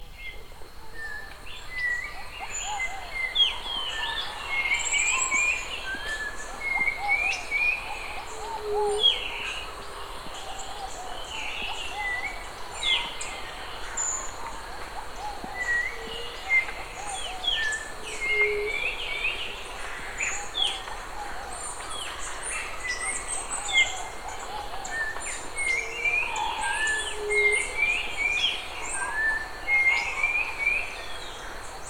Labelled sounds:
Yellow-backed Oriole (Icterus chrysater)
- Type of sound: song
- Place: Yacambu NP, Lara 1300 -, Venezuela
- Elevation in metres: 1750
- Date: 1997-03-09 10:30